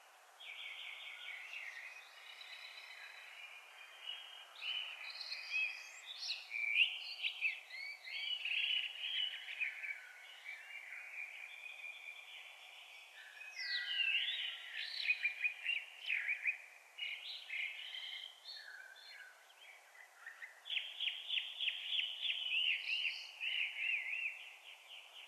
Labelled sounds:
Chinese Blackbird (Turdus mandarinus)